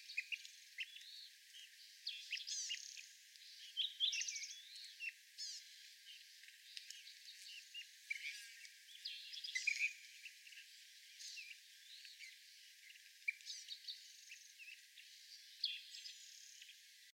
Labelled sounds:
Ash-throated Flycatcher (Myiarchus cinerascens)